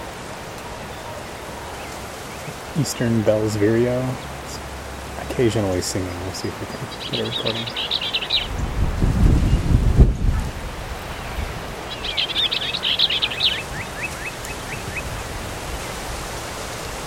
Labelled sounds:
Bell's Vireo (Vireo bellii)
- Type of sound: song
- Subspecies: bellii
- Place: Heritage Rail-Trail, south of Hayden Run Rd near mowed path (BEVI #1), United States
- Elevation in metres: 275
- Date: 2012-06-02